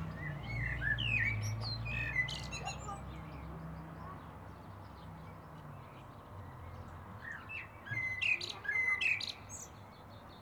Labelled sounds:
Common Blackbird (Turdus merula)
- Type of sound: song